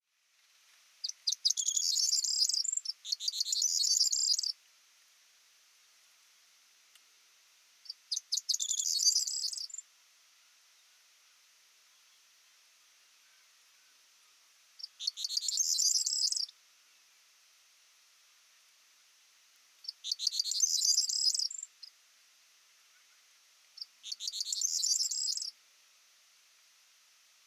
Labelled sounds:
Corn Bunting (Emberiza calandra)
- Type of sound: song
- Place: Wetteraukreis (near Reichelsheim (Wetterau)), Darmstadt, Hessen, Germany
- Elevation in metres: 120
- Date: 2020-05-10 16:00